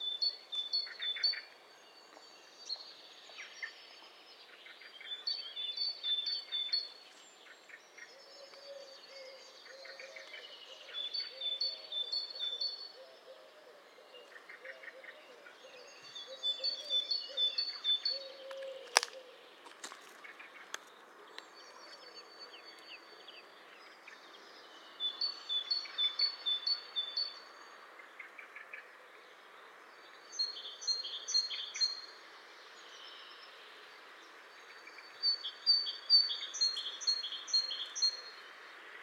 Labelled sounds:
Great Tit (Parus major)
- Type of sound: song